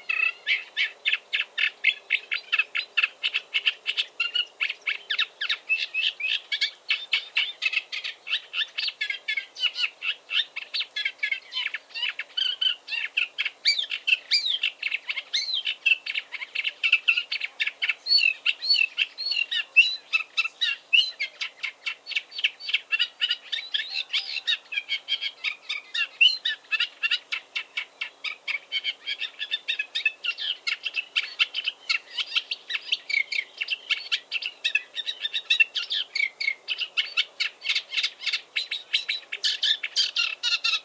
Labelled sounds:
Eurasian Reed Warbler (Acrocephalus scirpaceus)
- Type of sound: song